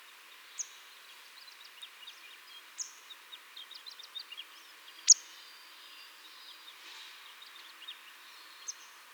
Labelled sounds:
Grey Wagtail (Motacilla cinerea)
- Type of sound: call
- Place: Baikal Ringing Station, Tankhoy, Irkutsk, Russian Federation
- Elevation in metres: 440
- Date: 2018-05-17 10:33